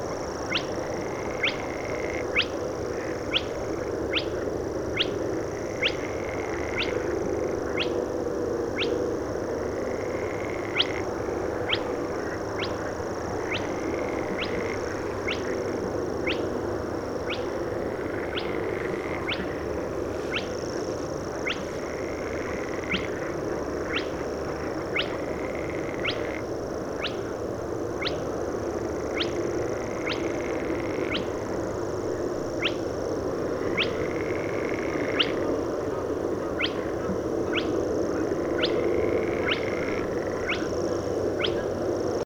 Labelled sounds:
Spotted Crake (Porzana porzana)
- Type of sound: song